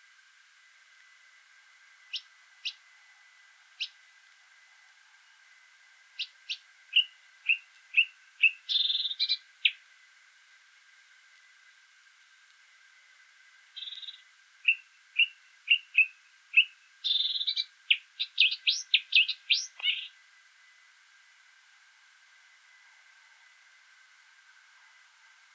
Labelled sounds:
Marsh Warbler (Acrocephalus palustris)
- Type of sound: song